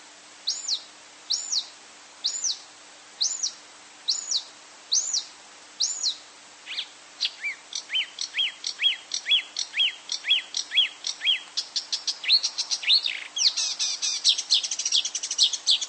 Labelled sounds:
Marsh Warbler (Acrocephalus palustris)
- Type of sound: song